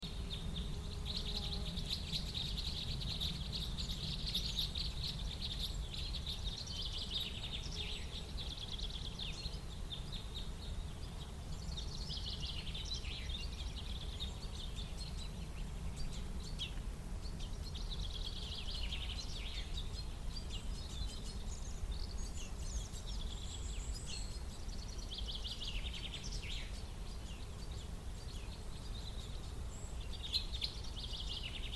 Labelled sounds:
Red Crossbill (Loxia curvirostra)
- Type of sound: call, flight call
- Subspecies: curvirostra
- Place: Haut-Jura, Ain, France
- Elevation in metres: 1400
- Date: 2010-06-27 07:00
- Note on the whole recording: Calls while feeding, flight calls; flock with both adults and juveniles